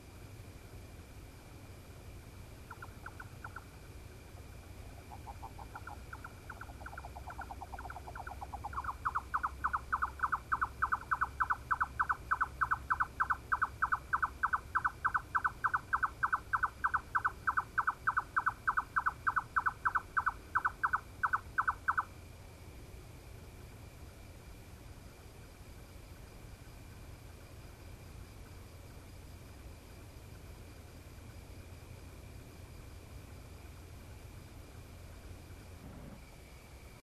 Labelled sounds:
Red-necked Nightjar (Caprimulgus ruficollis)